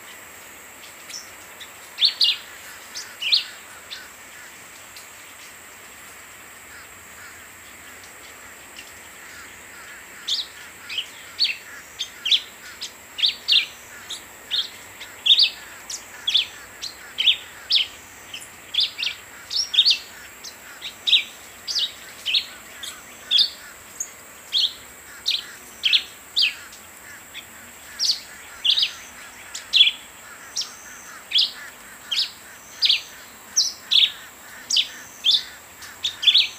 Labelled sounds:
Yellow-green Vireo (Vireo flavoviridis)
- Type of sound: song